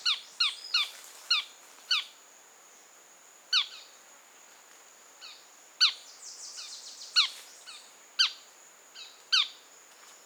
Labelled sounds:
Saffron-crested Tyrant-Manakin (Neopelma chrysocephalum)
- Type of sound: call
- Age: adult
- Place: Powakka, Oost, Para, Suriname
- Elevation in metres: 20
- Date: 2023-04-06 08:24